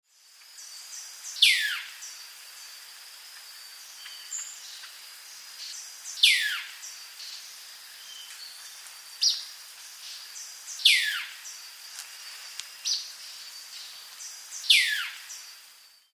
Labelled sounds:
Cocoa Woodcreeper (Xiphorhynchus susurrans)
- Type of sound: call
- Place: Rancho Naturalista, Costa Rica
- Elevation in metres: 950
- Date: 2016-09-20 06:00
- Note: High-pass filter used. Recorded at the moth light; forested habitat. Bird only called once, so single call was looped